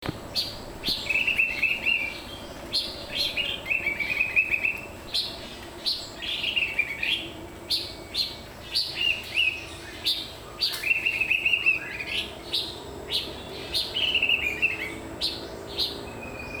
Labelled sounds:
Abbott's Babbler (Malacocincla abbotti)
- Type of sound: call
- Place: Mingaladon Township (near Yangon), Yangon (North), Yangon Region, Myanmar
- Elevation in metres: 30
- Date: 2022-07-06 07:30